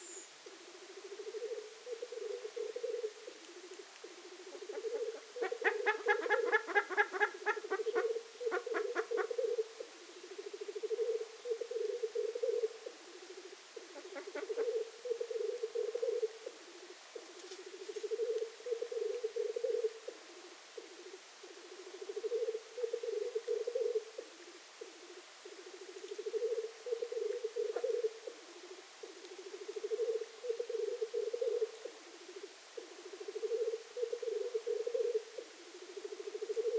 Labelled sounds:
Black Grouse (Lyrurus tetrix)